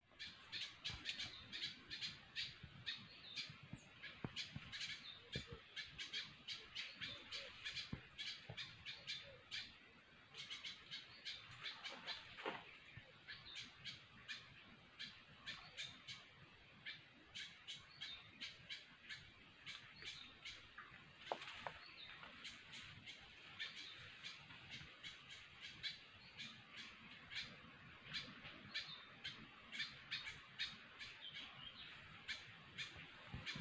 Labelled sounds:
Grey Sunbird (Cyanomitra veroxii)
- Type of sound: call
- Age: adult
- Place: Fish Eagle point, Mkinga, Tanga, Tanzania
- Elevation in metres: 0
- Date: 2022-10-01 6:12